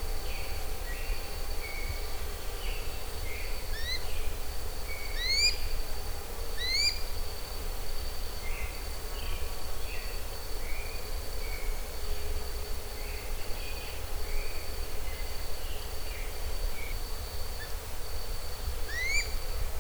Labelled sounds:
Rufous-thighed Hawk (Accipiter erythronemius)
- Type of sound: song